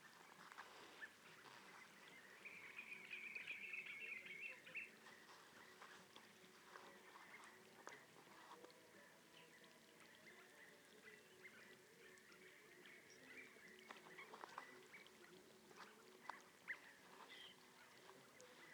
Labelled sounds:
Common Ringed Plover (Charadrius hiaticula)